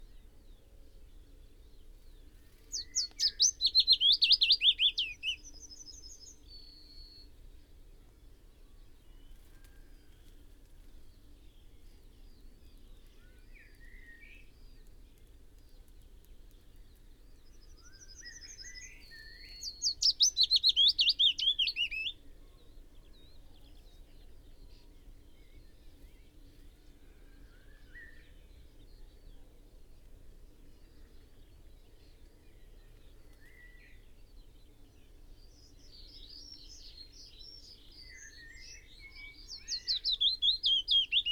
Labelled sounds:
Willow Warbler (Phylloscopus trochilus)
- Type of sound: song
- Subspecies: trochilus
- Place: Ryedale District, (near Helperthorpe), North Yorkshire, England, United Kingdom
- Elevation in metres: 80
- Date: 2019-06-03 05:17